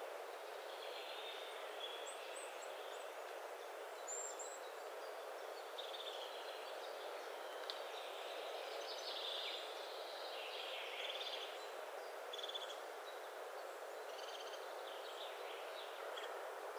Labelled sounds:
European Crested Tit (Lophophanes cristatus)